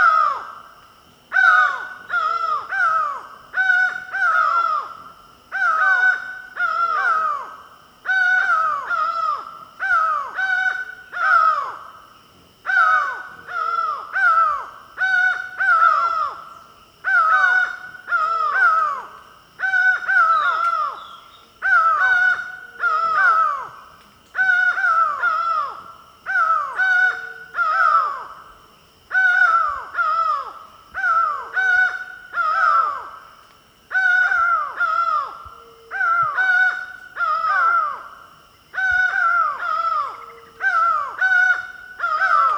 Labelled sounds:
Laughing Falcon (Herpetotheres cachinnans)
- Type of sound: song